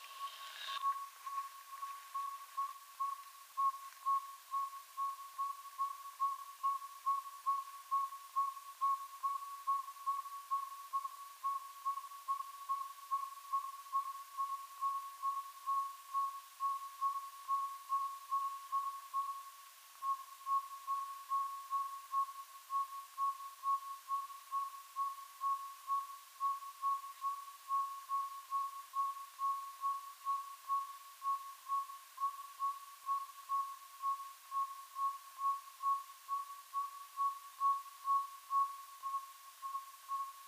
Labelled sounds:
Northern Saw-whet Owl (Aegolius acadicus)